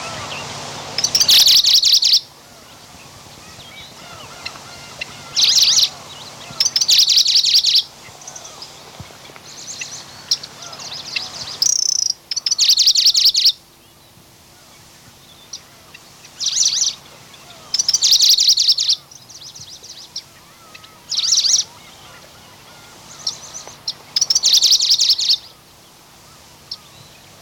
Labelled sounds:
Styan's Grasshopper Warbler (Helopsaltes pleskei)
- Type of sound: song
- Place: Pakhtusova Is., Promorye, Russian Federation
- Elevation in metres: 20
- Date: 1997-05-21 10:00